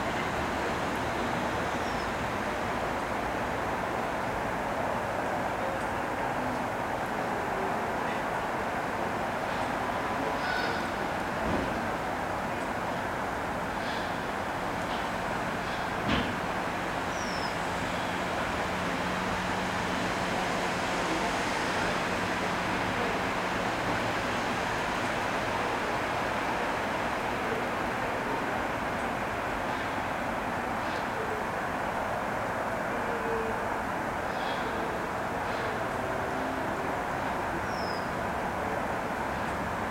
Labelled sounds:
Common Kingfisher (Alcedo atthis)
- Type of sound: nocturnal flight call
- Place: Dunkerque, Nord, Hauts-de-France, France
- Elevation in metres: 10
- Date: 2021-11-10 17:59